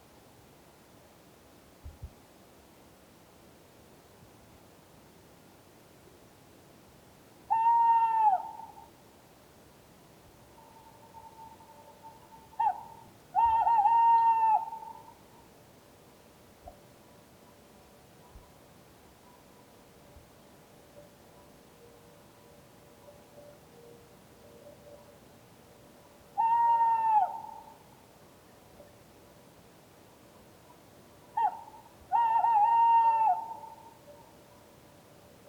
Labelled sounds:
Tawny Owl (Strix aluco)
- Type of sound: song